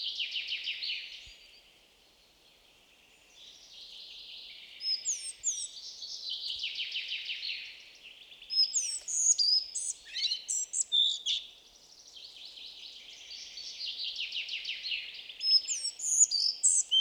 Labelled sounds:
Collared Flycatcher (Ficedula albicollis)
- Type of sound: song